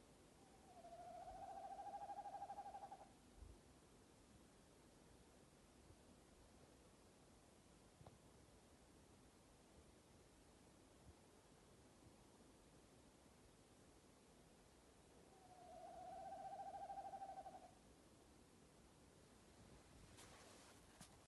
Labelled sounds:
Tawny Owl (Strix aluco)